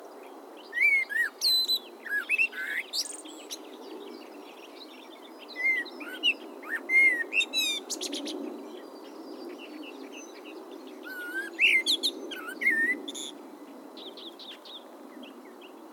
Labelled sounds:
Common Blackbird (Turdus merula)
- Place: Jerrabomberra Wetlands Nature Reserve (near Fyshwick), Australian Capital Territory, Australia
- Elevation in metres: 550
- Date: 2023-10-02 08:30